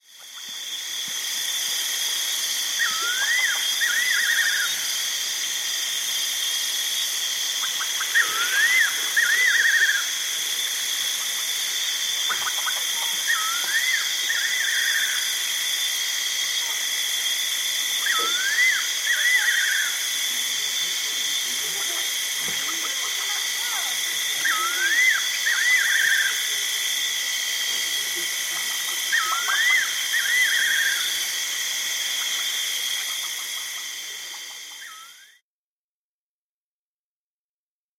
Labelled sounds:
Fiery-necked Nightjar (Caprimulgus pectoralis)
- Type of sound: song
- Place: Kasanka National Park, Zambia
- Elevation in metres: 1200
- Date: 2005-10-15 21:00